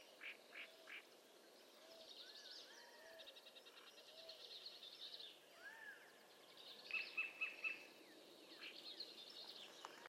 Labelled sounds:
Yellow-breasted Chat (Icteria virens)
- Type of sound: song